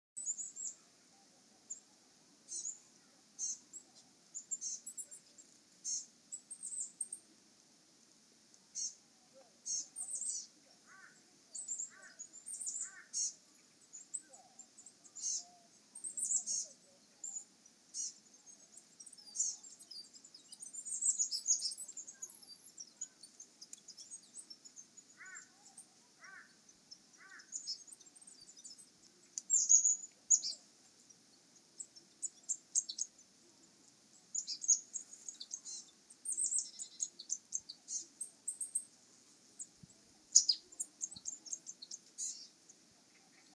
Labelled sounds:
Yellow-bellied Tit (Pardaliparus venustulus)
- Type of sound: call
- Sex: female, male
- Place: Baiwangshan, Haidian, Beijing, China
- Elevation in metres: 150
- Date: 2022-04-02 14:00